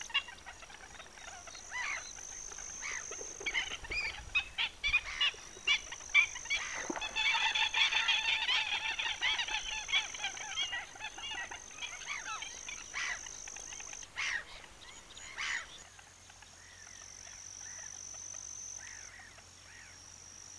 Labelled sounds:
Black-winged Stilt (Himantopus himantopus)